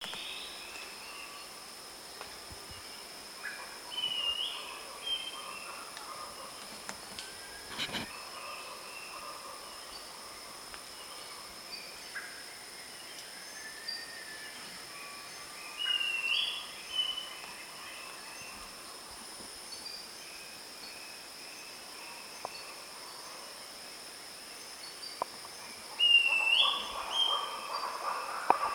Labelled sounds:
Guianan Schiffornis (Schiffornis olivacea)
- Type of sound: song
- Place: Sistemas de Trilhas do PPBio, Parque Nacional do Viruá, Caracaraí, Roraima, Brazil
- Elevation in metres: 80
- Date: 2018-03-09 08:00